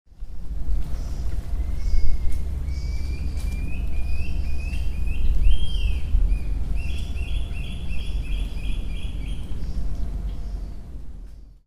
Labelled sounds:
Buff-bellied Puffbird (Notharchus swainsoni)
- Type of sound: song
- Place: Sítio do Cervo, Miracatú-SP, Brazil
- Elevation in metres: 50
- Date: 2010-05-29
- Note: Recorded from trail inside forest, singing from high branches